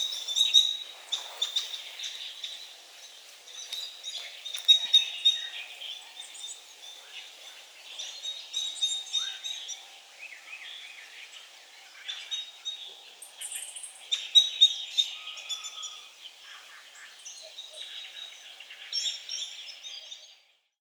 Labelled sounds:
Yellow-bellied Tit (Pardaliparus venustulus)
- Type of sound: call